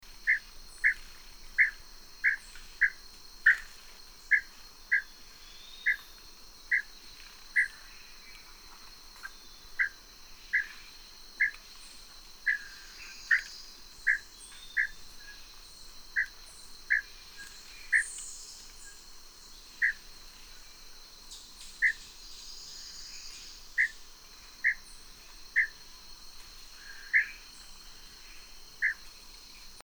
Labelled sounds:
White-streaked Antvireo (Dysithamnus leucostictus)
- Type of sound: call
- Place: Wildsumaco, 5km NW Guagua Sumaco, Napo, Ecuador
- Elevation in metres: 1400
- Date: 2011-01-27 10:00